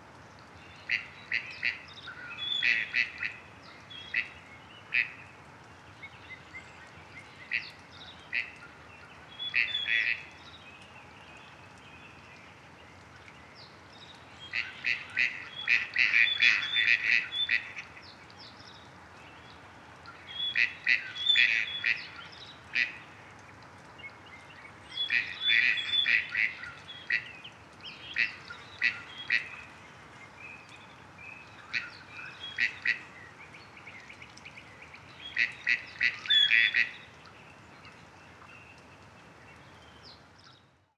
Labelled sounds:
Gadwall (Mareca strepera)
- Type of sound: call